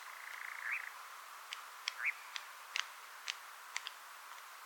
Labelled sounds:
European Nightjar (Caprimulgus europaeus)
- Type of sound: call, song
- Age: adult
- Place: Sobibór, włodawski, lubelskie, Poland
- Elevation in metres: 170
- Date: 2021-05-12 21:30